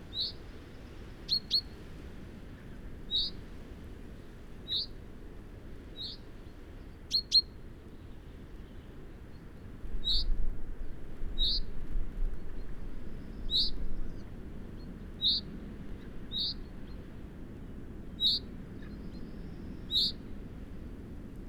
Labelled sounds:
Common Chaffinch (Fringilla coelebs)
- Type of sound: call